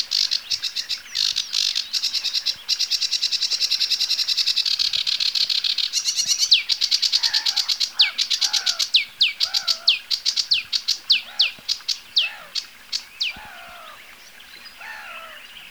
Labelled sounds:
Sedge Warbler (Acrocephalus schoenobaenus)
- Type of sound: song